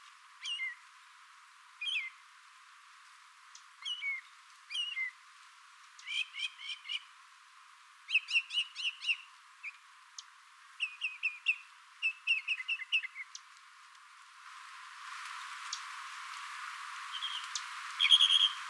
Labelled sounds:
Northern Mockingbird (Mimus polyglottos)
- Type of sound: Song